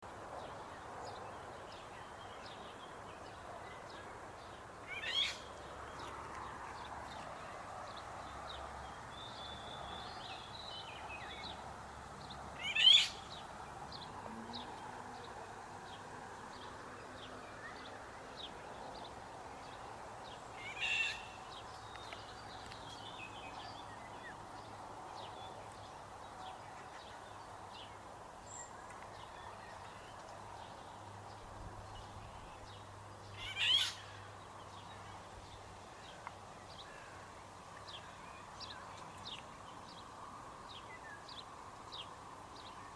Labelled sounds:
Eurasian Golden Oriole (Oriolus oriolus)
- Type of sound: call
- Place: Handschuhsheimer Feld, (near Heidelberg), Baden-Württemberg, Germany
- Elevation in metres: 110
- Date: 2019-07-07 09:01